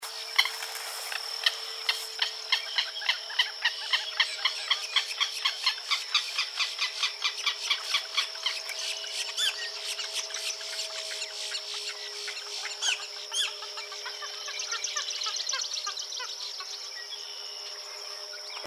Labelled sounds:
Purple Gallinule (Porphyrio martinica)
- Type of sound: call
- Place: Pintail Loop, Cameron Prairie NWR, Cameron Parish, LA, United States
- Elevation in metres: 0
- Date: 2016-04-19 09:00
- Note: Natural alarm calls from a pair in vegetation in freshwater marsh